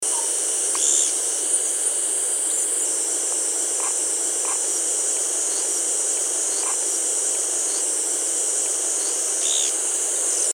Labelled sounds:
Japanese Pygmy Woodpecker (Yungipicus kizuki)
- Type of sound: call
- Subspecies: nigrescens
- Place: Oku area, Kunigami, Okinawa Prefecture, Japan
- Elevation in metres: 190
- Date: 2013-06-13 15:54